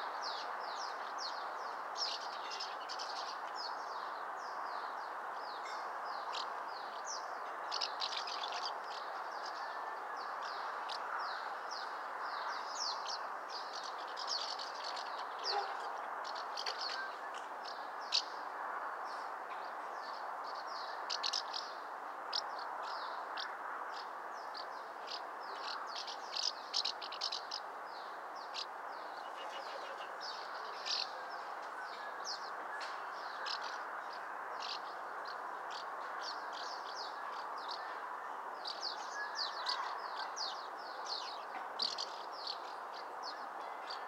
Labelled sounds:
Common House Martin (Delichon urbicum)
- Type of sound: flight call